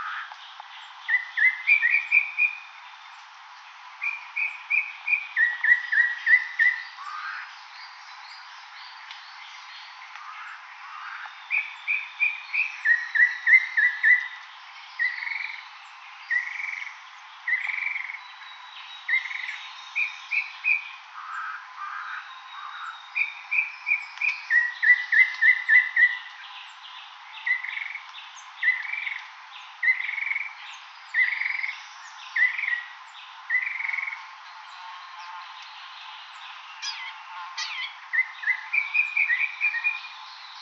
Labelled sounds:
Rüppell's Robin-Chat (Cossypha semirufa)
- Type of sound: song